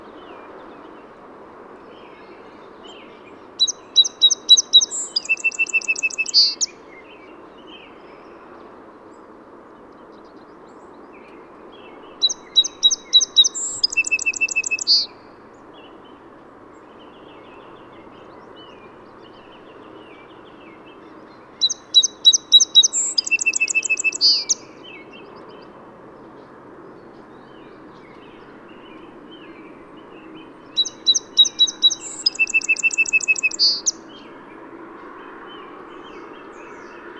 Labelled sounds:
Song Sparrow (Melospiza melodia)
- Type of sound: song
- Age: adult
- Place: Goulds, Newfoundland and Labrador, Canada
- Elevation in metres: 140
- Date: 2010-04-26 08:18